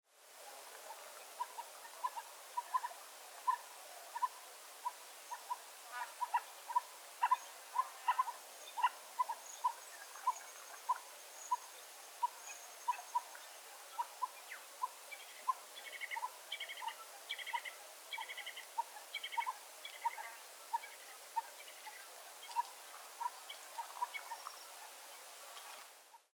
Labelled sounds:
Spot-flanked Barbet (Tricholaema lacrymosa)
- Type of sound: call
- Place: Ishasha, Queen Elizabeth National Park, Uganda
- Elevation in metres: 1000
- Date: 2015-03-02 14:10
- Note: One individual calling from a tree with two Pogoniulus chrysoconus nearby. Habitat: accacia savanna